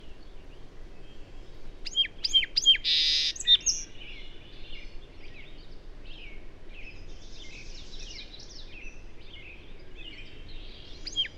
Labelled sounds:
Song Sparrow (Melospiza melodia)
- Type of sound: song
- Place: Olympia, Thurston County, Washington, United States
- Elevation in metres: 40
- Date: 2014-06-16 18:36